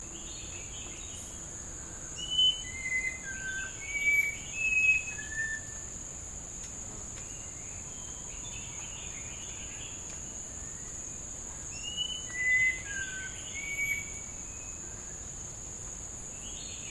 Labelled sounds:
Sooty-capped Babbler (Malacopteron affine)
- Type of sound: song
- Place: Borneo, Sabah, Danau Girang Research Station, secondary forest by the Kinabatangan River, Malaysia
- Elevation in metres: 50
- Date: 2009-09-13 7:30
- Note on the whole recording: unknown species, help to identify